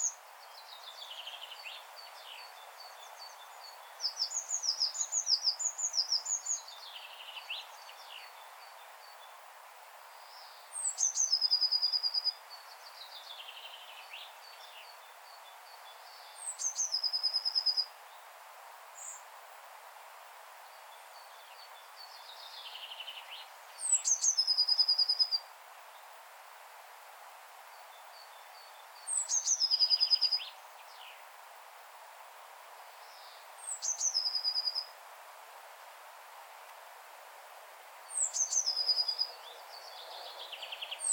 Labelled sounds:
Eurasian Blue Tit (Cyanistes caeruleus)